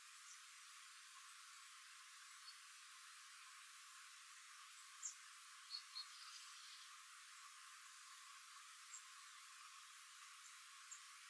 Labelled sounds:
Long-tailed Tit (Aegithalos caudatus)
- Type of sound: call